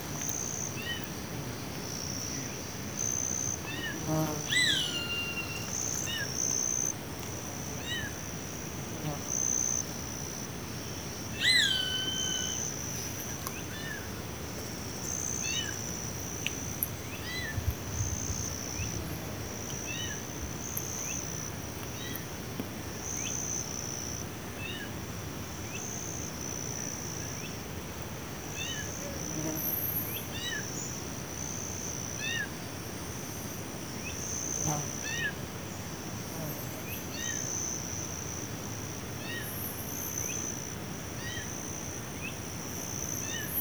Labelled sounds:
Campina Thrush (Turdus arthuri)
- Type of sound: call
- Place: Kenke, Reserva Flor de Inirida - Inírida, Guainia, Colombia
- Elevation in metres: 110
- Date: 2022-12-16 07:30